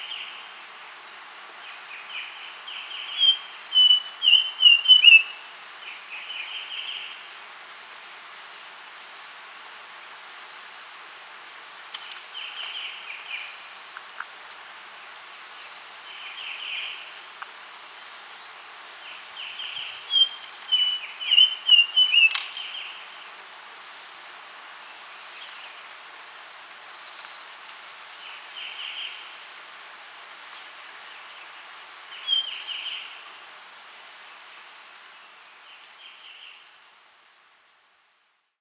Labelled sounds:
Pale Blue Flycatcher (Cyornis unicolor)
- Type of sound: song